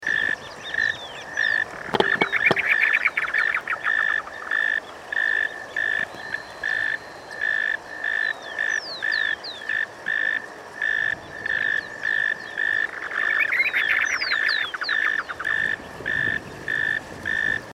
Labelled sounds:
Chotoy Spinetail (Schoeniophylax phryganophilus)
- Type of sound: song
- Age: adult
- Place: Bagé, State of Rio Grande do Sul, Brazil
- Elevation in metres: 240
- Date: 2019-11-23 17:00